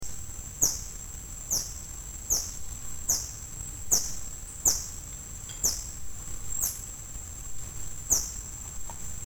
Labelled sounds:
Tooth-billed Hummingbird (Androdon aequatorialis)
- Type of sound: song
- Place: Ecuador Rio Canandé Reserve, Esmeraldas, Ecuador
- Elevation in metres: 800
- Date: 2009-08-02 16:00